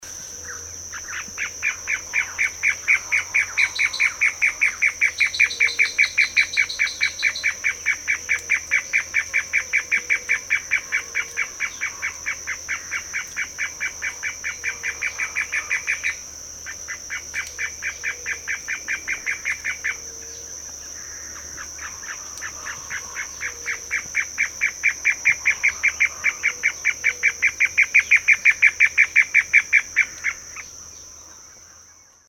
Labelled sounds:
Pale-legged Hornero (Furnarius leucopus)
- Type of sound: call
- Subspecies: assimilis
- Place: Pousada Araras, Pantanal, MT, Brazil
- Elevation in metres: 120
- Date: 2003-12-04 08:56
- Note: Araras Eco Lodge. Seasonally flooded pasture and gallery forest. After playback